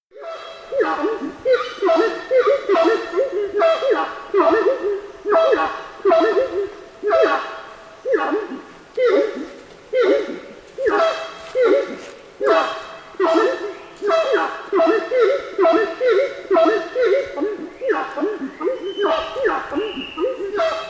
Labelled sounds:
Horned Screamer (Anhima cornuta)
- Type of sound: call
- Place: Cocha Camungo, Madre de Dios, Peru
- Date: 2009-07-25 10:00
- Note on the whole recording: ID certainty 100%. (Archiv. tape 544 side A track 108 seq. A)